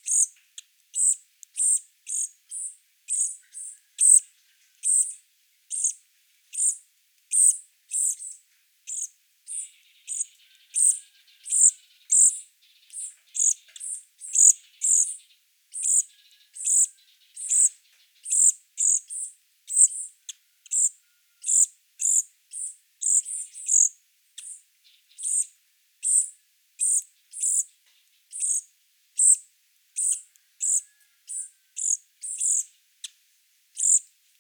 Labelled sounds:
Stripe-headed Sparrow (Peucaea ruficauda)
- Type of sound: begging call